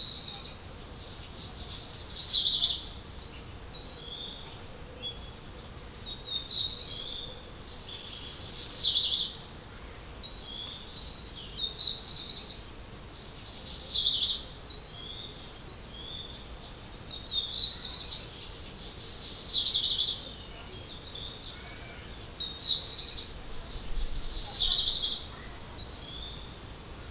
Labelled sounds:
Black Redstart (Phoenicurus ochruros)
- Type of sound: song